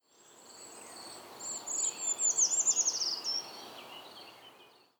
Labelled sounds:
Eurasian Treecreeper (Certhia familiaris)
- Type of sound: song
- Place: Parlan, Cantal, Auvergne-Rhône-Alpes, France
- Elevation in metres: 650
- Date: 2019-06-09 09:30